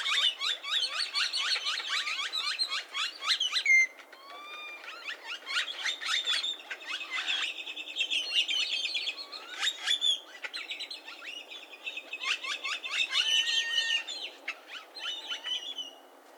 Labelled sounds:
Great-tailed Grackle (Quiscalus mexicanus)